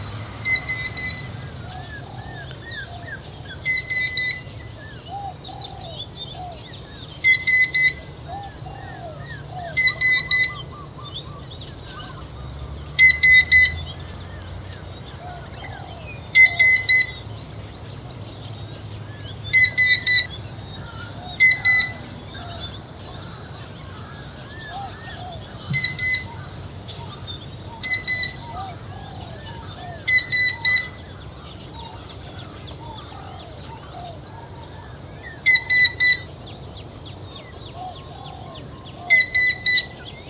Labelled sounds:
Chestnut-winged Cuckoo (Clamator coromandus)
- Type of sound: call
- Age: adult
- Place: Kinta District (near Tambun), Negeri Perak, Malaysia
- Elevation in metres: 50
- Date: 2021-01-25 10:30
- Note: Watched a Chestnut-winged Cuckoo today and was first alerted to its presence by the classical metallic notes it makes; rendered by various sources differently but sounds like a beep, beep, beep to me. Chestnut-winged Cuckoos are said not to make calls while on migration (Wells 1999; Erritzøe, Mann, Brammer, Fuller, Cuckoos of the World 2012). Although this is general true, however there appear to be exceptions 1. On a visit to Sandakan, Sabah (Borneo) on 1st May 2016, I heard this bird calling out in the night outside my chalet near the Rain-forest Discovery Center, Sepilok (bird not seen). Similar behaviour has been reported from the Philippines (Cuckoos of the World 2012). 2. T. Ramesh has a recording of these metallic notes on Xeno-Canto on February 2019 at Serangoon Island, Singapore. He notes that another bird was seen in the vicinity when this call was recorded. 3. Peter Boesman has a recording of the fast, grating “critititit” calls (Cuckoos of the World 2012) on February 2017 at Lower Kinabatangan River, Sabah (Borneo). He notes that “Three birds responding vigorously to my whistled imitation of their song”. 4. My experience today Today I heard these calls three times over 15-20 minutes. I believe I may have triggered an extension of the calls as I whistled an imitation of the calls. I also heard the guttural “critititit” calls twice but do not have a recording of them. The classical metallic ‘beep, beep, beep’ calls made today were often as 3 notes (occasionally 2), given rapidly over 1 second. They were repeated 2-5 seconds apart and are of high frequency (16 kHz)